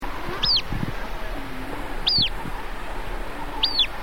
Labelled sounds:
Puna Miner (Geositta punensis)
- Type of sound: alarm call
- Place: Laguna Colorada, Potosí, Bolivia
- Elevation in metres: 4232
- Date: 1994-04-15 11:00